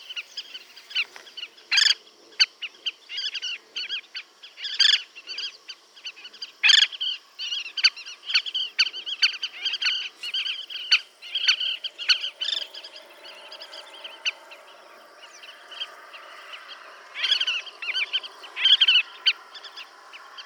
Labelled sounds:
Collared Pratincole (Glareola pratincola)
- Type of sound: call, flight call
- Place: Arles, Bouches-du-Rhône, Provence-Alpes-Côte d'Azur, France
- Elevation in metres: 0
- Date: 2017-07-09 16:00